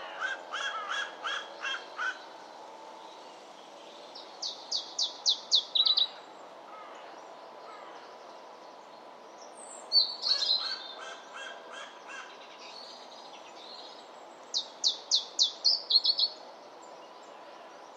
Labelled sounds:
Iberian Chiffchaff (Phylloscopus ibericus)
- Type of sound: song